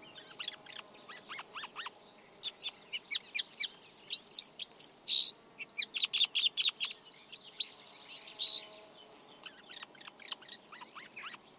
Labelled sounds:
Red-backed Shrike (Lanius collurio)